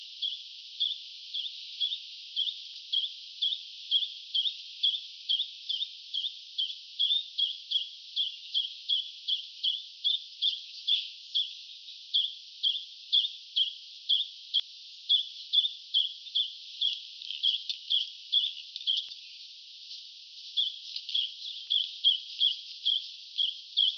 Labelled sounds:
Malagasy Green Sunbird (Cinnyris notatus)
- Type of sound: call
- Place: Antsirabe, Antsirabe I, Antananarivo, Madagascar
- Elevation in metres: 1500
- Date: 2015-11-14 06:30